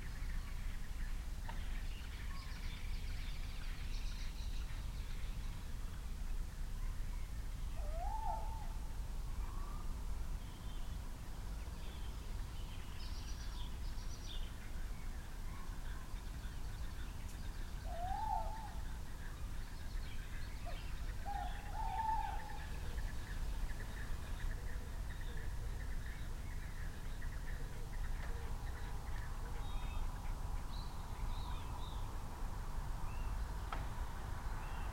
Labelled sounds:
Tawny Owl (Strix aluco)
- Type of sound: call